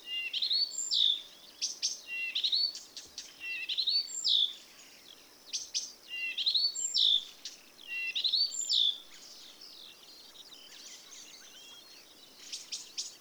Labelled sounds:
Blyth's Reed Warbler (Acrocephalus dumetorum)